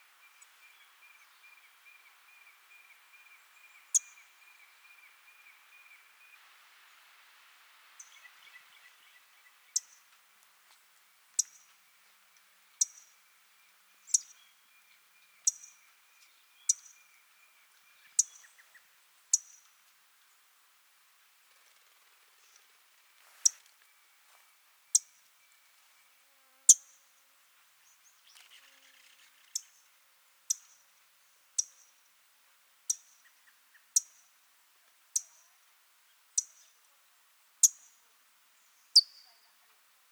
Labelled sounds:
Striped Sparrow (Oriturus superciliosus)
- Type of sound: call